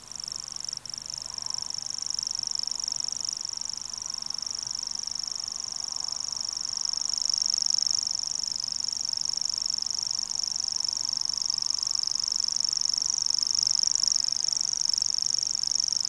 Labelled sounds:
Common Grasshopper Warbler (Locustella naevia)
- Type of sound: song